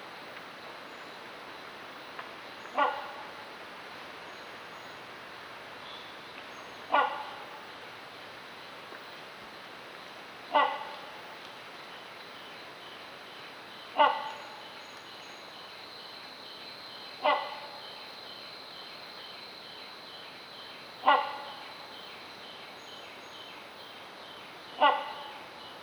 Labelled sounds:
Rhinoceros Hornbill (Buceros rhinoceros)
- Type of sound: song